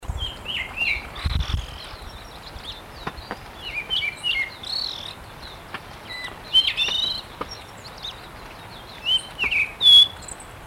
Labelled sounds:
Great Thrush (Turdus fuscater)
- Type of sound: song
- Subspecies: gigantodes
- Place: Zamora-Chinchipe: camp on Ventanilla-Christopher Parson trail, Reserva Tapichalaca, Ecuador
- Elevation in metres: 2750
- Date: 2005-09-03 06:15